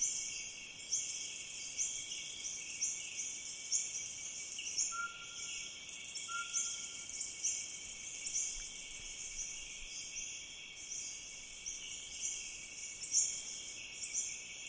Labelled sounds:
Mountain Scops Owl (Otus spilocephalus)
- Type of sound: song